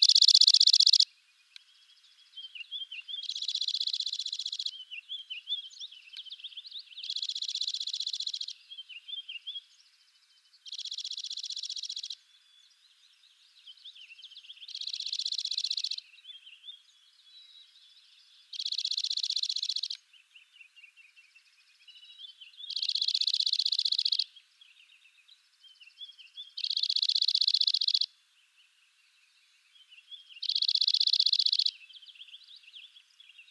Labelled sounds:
Dark-eyed Junco (Junco hyemalis)
- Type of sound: song